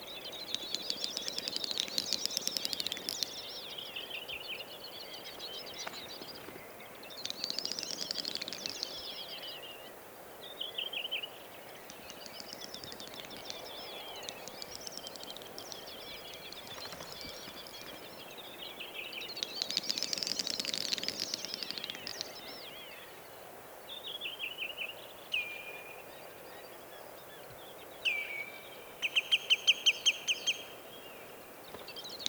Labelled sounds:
Great Snipe (Gallinago media)
- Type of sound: lekking display male